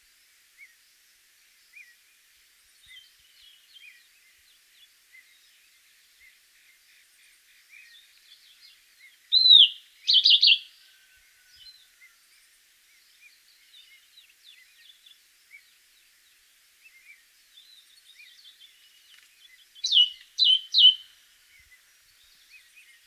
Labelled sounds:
Slaty Brushfinch (Atlapetes schistaceus)
- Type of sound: song